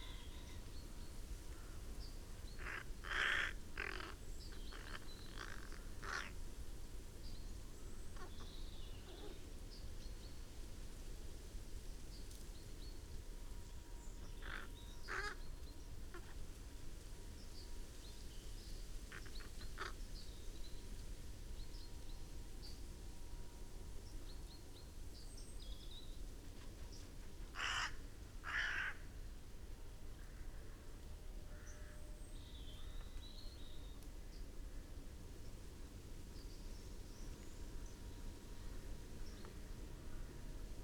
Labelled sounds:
Carrion Crow (Corvus corone)